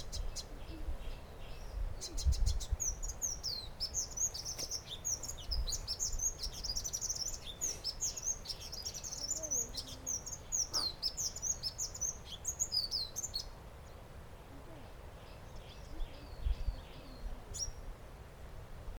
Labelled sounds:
Forest Double-collared Sunbird (Cinnyris fuelleborni)
- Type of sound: song